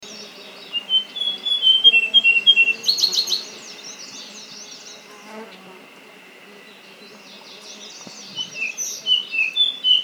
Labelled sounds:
Chinese Blue Flycatcher (Cyornis glaucicomans)
- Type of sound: song
- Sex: male
- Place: Longcanggou, Yingjing, Sichuan, China
- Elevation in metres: 1800
- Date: 2013-05-27 09:08